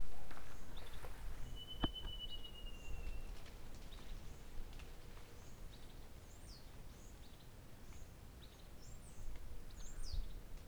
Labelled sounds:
Slaty-crowned Antpitta (Grallaricula nana)
- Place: Bello, Antioquia, Colombia
- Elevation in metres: 3100
- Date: 2024-02-07 10:30